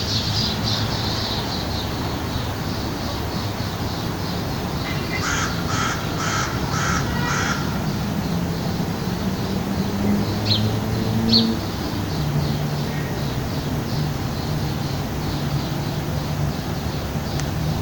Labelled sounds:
Hooded Crow (Corvus cornix)
- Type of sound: call